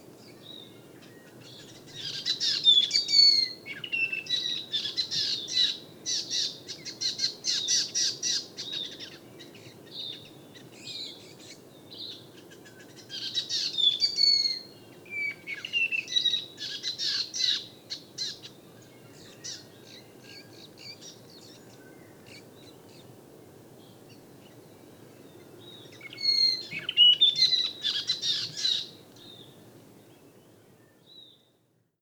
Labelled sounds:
Pipipi (Mohoua novaeseelandiae)
- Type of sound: song